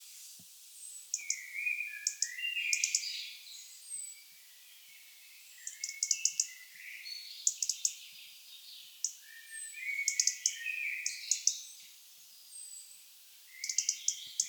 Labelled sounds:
European Robin (Erithacus rubecula)
- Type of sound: alarm call
- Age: adult
- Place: Viborg, Viborg Municipality, Central Denmark Region, Denmark
- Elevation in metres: 40
- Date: 2021-06-01 17:05